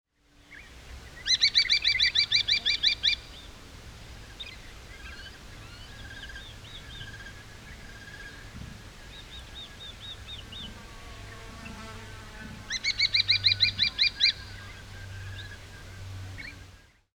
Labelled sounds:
Nankeen Kestrel (Falco cenchroides)
- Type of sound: call
- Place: Paroo Darling National Park, New South Wales, Australia
- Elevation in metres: 120
- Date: 2021-10-03 08:30